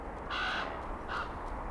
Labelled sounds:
Northern Raven (Corvus corax)
- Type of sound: call
- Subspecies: varius
- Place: Reykjavík, Capital Region, Iceland
- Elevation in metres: 10
- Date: 2020-01-29 12:30
- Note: Atlantic coast in Reykjavik